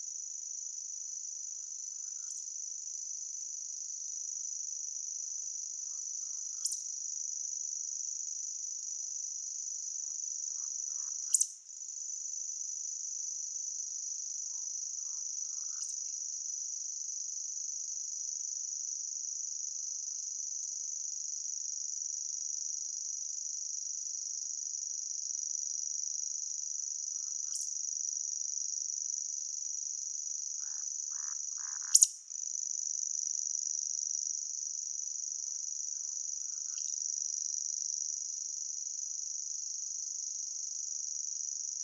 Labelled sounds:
Eurasian Woodcock (Scolopax rusticola)
- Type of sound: song